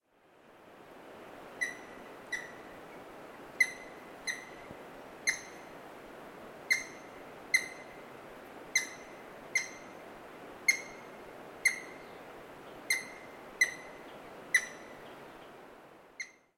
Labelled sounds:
Grey-headed Woodpecker (Picus canus)
- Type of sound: call
- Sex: male
- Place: VanGhat Lodge, Marchula, Pauri Garhwal, Uttarakhand, India
- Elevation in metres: 550
- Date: 2017-01-03 17:30
- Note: Male calling from perch, having flown up after being disturbed. Some background noise from nearby river